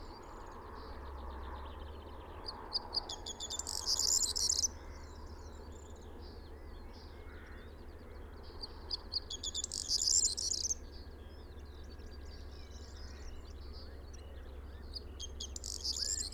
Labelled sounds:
Corn Bunting (Emberiza calandra)
- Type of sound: song
- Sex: male
- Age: adult
- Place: Ryedale District, (near West Lutton), North Yorkshire, England, United Kingdom
- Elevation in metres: 100
- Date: 2021-04-20 06:53
- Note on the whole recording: Corn bunting song ... dpa 4060s in parabolic to MixPre3 ... not edited ... back ground noise